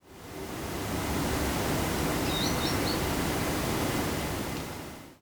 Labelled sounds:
Green Sandpiper (Tringa ochropus)
- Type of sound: nocturnal flight call
- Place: Urbanização Mato Santo Espírito, Tavira, Faro, Portugal
- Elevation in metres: 30
- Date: 2020-09-02 04:42